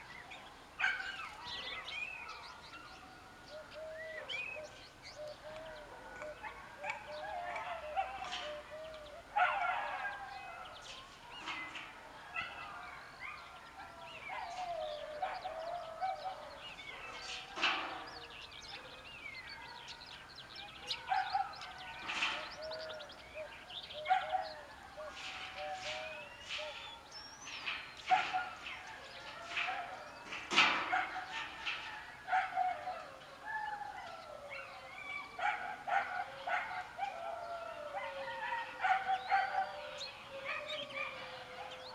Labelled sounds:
Common Starling (Sturnus vulgaris)
- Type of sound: song